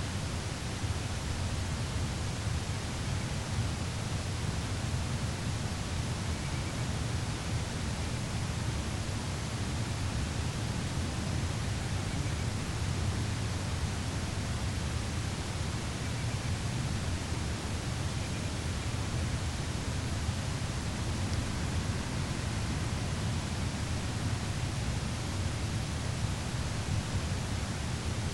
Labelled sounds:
Eurasian Whimbrel (Numenius phaeopus)
- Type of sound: nocturnal flight call